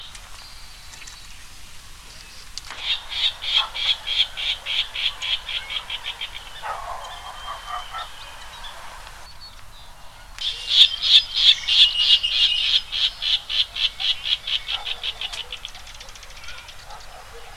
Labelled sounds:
Virginia Rail (Rallus limicola)
- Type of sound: call
- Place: Almoloya marshes, México, Mexico
- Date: 2003-04-18 18:30
- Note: ID certainty 100%. (Archiv. tape 169 side B track 15 seq. A)